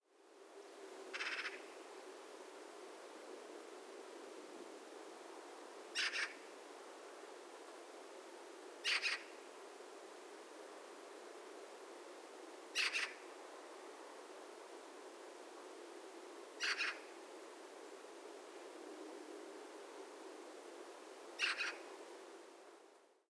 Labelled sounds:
Eurasian Magpie (Pica pica)
- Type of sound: call
- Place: Gmina Limanowa (near Limanowa), limanowski, małopolskie, Poland
- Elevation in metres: 500
- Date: 2019-08-06 07:19